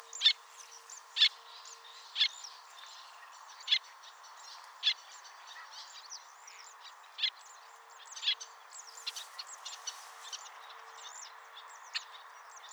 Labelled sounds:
Little Tern (Sternula albifrons)
- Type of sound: call
- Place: Arrondissement de Perpignan (near Salses-le-Château), Pyrénées-Orientales, Occitanie, France
- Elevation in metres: 0
- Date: 2022-05-12 09:10